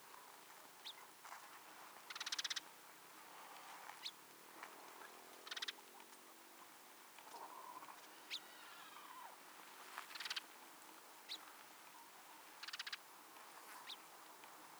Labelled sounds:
Desert Sparrow (Passer simplex)
- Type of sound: song
- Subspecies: saharae
- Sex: male
- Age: adult
- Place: N Erg Chebbi, Tisserdmine, Errachidia Province, Drâa-Tafilalet, Morocco
- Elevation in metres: 750
- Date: 2022-12-09 16:04